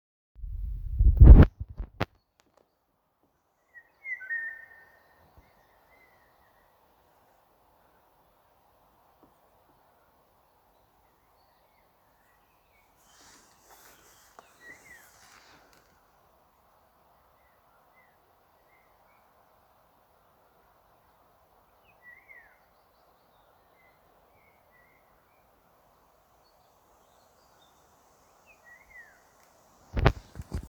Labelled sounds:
Eurasian Golden Oriole (Oriolus oriolus)
- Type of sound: song
- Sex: male
- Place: Sjöbo Municipality, Skåne län, Sweden
- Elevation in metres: 100
- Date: 2019-06-09 12:30